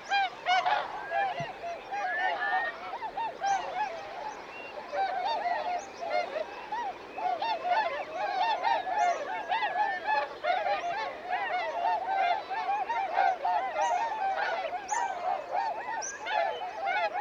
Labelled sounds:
Tundra Swan (Cygnus columbianus)
- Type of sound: flight call